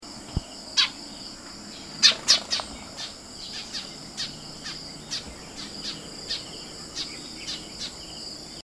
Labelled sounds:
Eurasian Tree Sparrow (Passer montanus)
- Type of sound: call
- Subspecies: malaccensis
- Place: Sepilok Forest Edge Resort, Sepilok, Sabah, Borneo, Malaysia
- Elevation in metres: 30
- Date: 2009-10-13 13:00